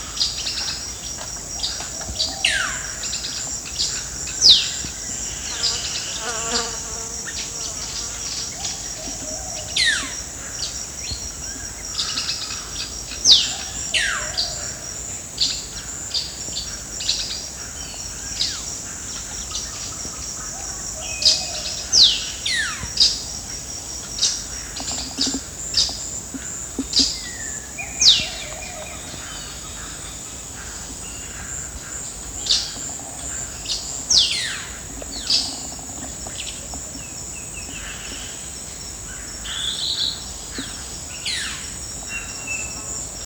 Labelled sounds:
Fulvous Shrike-Tanager (Lanio fulvus)
- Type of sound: call